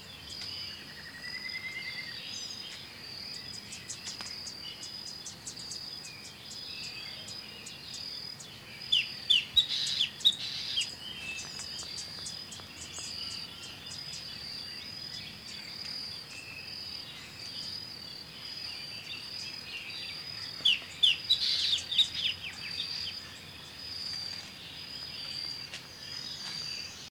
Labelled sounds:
Santa Marta Antbird (Drymophila hellmayri)
- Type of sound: song